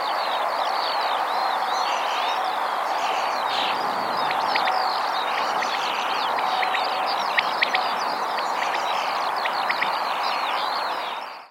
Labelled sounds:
Common Quail (Coturnix coturnix)
- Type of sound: song